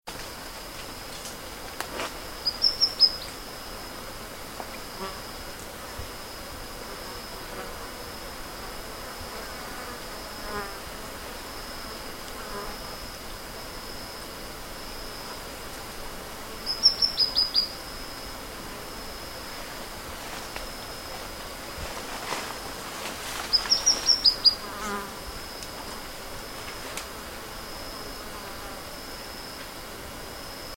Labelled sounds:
Apo Sunbird (Aethopyga boltoni)
- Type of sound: song
- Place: Mindanao; Mt. Kitanglad, Philippines
- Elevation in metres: 1900
- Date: 2010-04-09
- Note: Previously published on AVoCet as AV10847. Certainty: 100%. ID determined by: not specifically indicated; recordist normally sees birds recorded and indicates if any question. GPS: estimate from Google Earth. could be calls